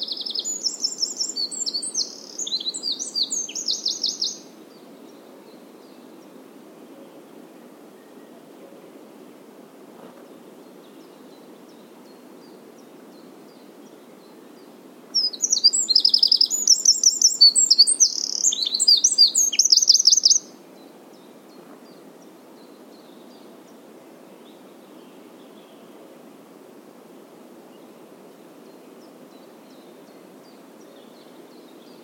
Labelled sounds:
Eurasian Wren (Troglodytes troglodytes)
- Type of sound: song